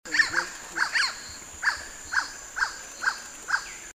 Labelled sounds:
Rufous-bellied Kookaburra (Dacelo gaudichaud)
- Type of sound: call, song
- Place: Kiunga Boys Town Road, Papua New Guinea
- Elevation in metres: 170
- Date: 2009-08-14 10:00